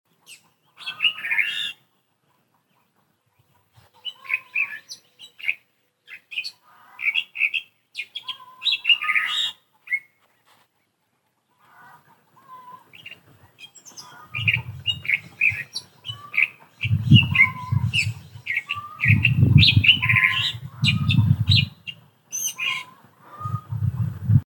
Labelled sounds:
California Thrasher (Toxostoma redivivum)
- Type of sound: song
- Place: Cleveland National Forest (near Silverado), Orange County, California, United States
- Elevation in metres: 480
- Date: 2015-05-19 16:00
- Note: After walking on the Harding Trail for about 15 minutes, I heard this California Thrasher at close range. It made a few rounds from the tops of the chapparal to the lower branches of an Oak Tree. In the background are domesticated Roosters. The song continued for quite sometime which attracted a male and female California Quail (not heard in this segment)